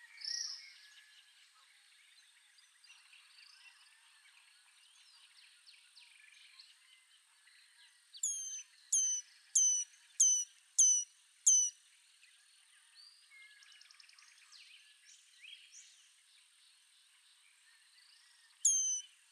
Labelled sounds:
Violet-crowned Hummingbird (Leucolia violiceps)
- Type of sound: song